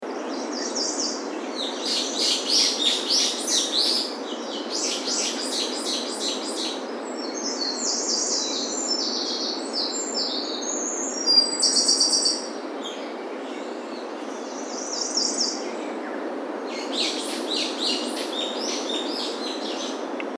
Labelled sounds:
Brown-eared Bulbul (Hypsipetes amaurotis)
- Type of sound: call
- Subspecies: amaurotis
- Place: Miyake-jima, lakeside (2), Japan
- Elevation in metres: 60
- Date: 2013-06-19 06:53
- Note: Not completley sure if this is the correct subspecies. Tall deciduous woodland